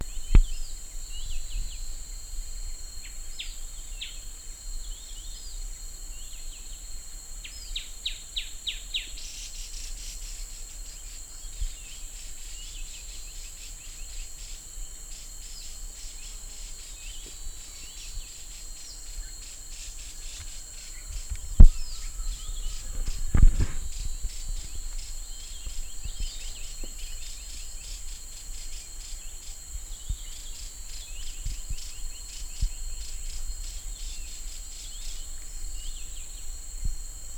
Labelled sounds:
Sooty-capped Babbler (Malacopteron affine)
- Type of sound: Call
- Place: Malaysia Planted Forests Zone, Wildlife Buffer, Sarawak, Malaysia
- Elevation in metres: 140
- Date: 2011-04-01 08:00